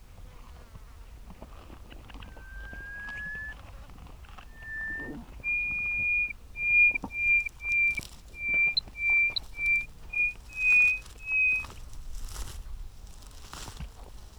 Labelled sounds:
Greater Hoopoe-Lark (Alaemon alaudipes)
- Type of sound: song
- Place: Tisserdmine, Errachidia Province, Drâa-Tafilalet, Morocco
- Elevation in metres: 750
- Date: 2024-03-09 11:00
- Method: in the hand